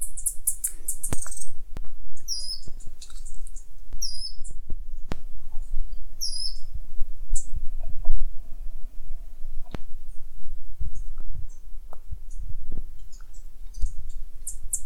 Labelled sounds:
Hooded Tanager (Nemosia pileata)
- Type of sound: song